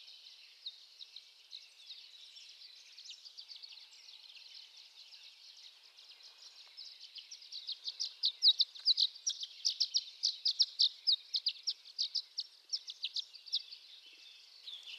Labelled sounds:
Violet-green Swallow (Tachycineta thalassina)
- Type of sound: dawn song